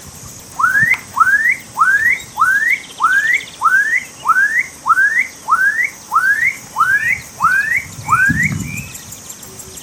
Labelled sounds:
Black-capped Donacobius (Donacobius atricapilla)
- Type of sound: song
- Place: Aparecida de Goiânia, Viveiro Madeira Real, Goiás, Brazil
- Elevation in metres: 750
- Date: 2022-02-26 8:57